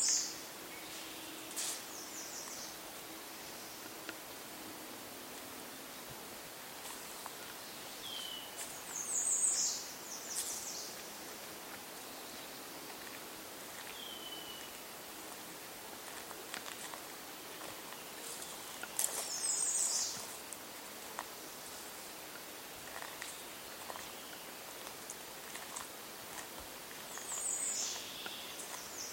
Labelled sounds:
American Redstart (Setophaga ruticilla)
- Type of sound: song